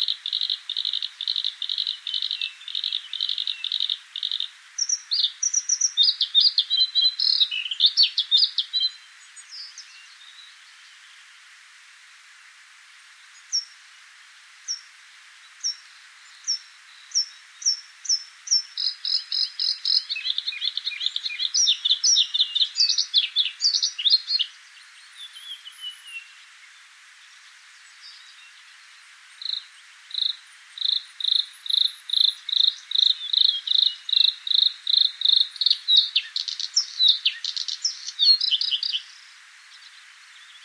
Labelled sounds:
Bluethroat (Luscinia svecica)
- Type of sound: song